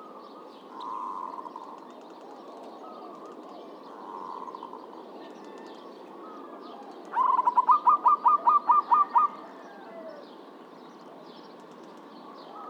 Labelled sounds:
Zebra Dove (Geopelia striata)